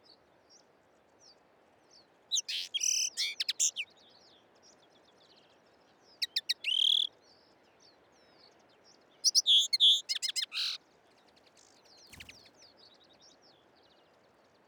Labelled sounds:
Common Linnet (Linaria cannabina)
- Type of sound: song